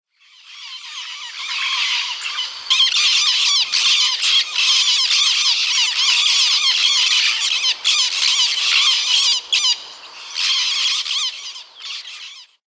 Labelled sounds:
Bronze-winged Parrot (Pionus chalcopterus)
- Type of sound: flight call
- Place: Pichincha: Mindo area, Ecuador
- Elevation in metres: 1500